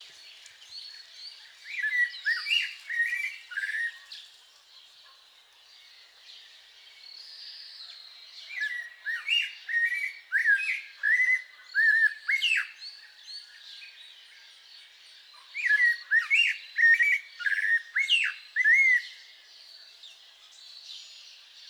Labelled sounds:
Rufous-backed Thrush (Turdus rufopalliatus)
- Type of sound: song
- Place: Oaxaca, San Augustin Etla, terreno de Golf, Mexico
- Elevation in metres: 1700
- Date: 2021-05-27 07:00
- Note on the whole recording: wildtronics mono amplified TAscam DR05 bird not seen, but compare sonograms in XC to discard Turdus grayi. Are the unic two options